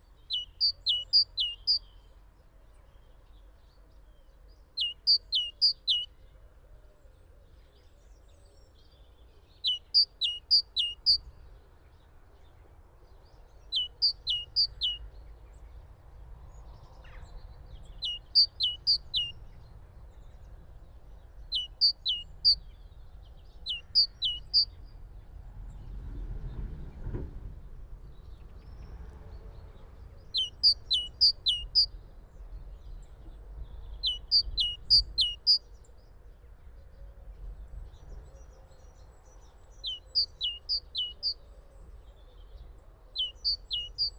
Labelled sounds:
Great Tit (Parus major)
- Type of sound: call